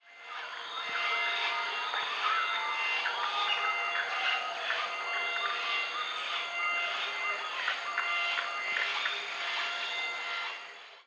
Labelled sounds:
Cinnamon-headed Green Pigeon (Treron fulvicollis)
- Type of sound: song
- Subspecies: fulvicollis
- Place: Mersing (near Kahang), Johor, Malaysia
- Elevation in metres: 260
- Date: 2017-08-18 08:30